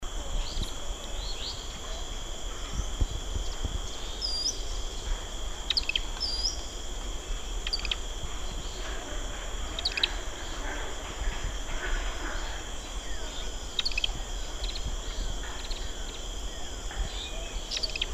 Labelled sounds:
White-banded Swallow (Atticora fasciata)
- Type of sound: call, flight call
- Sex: male
- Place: Itaituba, Para, Brazil
- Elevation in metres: 70
- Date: 2012-10-10 12:00